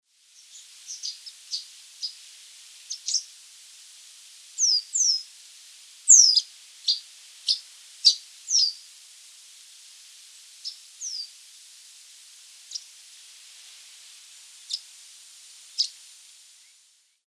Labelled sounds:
Blue-and-white Swallow (Pygochelidon cyanoleuca)
- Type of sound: song
- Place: Serrania Caracoles, Maldonado, Uruguay
- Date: 2003-08-18